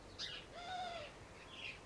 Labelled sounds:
Eurasian Collared Dove (Streptopelia decaocto)
- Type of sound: call
- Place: Gmina Krzemieniewo (near Bojanice), leszczyński, Wielkopolskie, Poland
- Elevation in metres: 100
- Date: 2020-08-29 12:30
- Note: Small orchard in the village. Recorder Zoom H1N. No edit